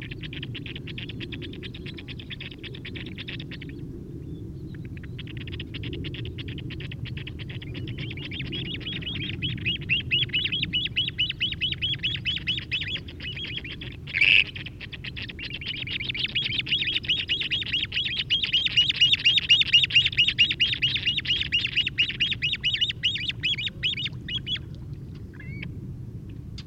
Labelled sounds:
Clark's Grebe (Aechmophorus clarkii)